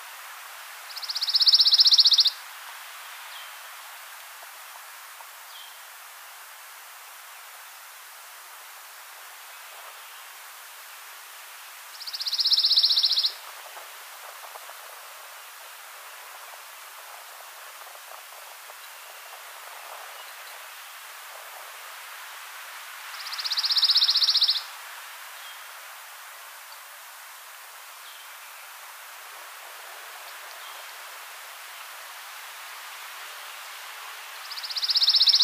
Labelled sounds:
Pine Warbler (Setophaga pinus)
- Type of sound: song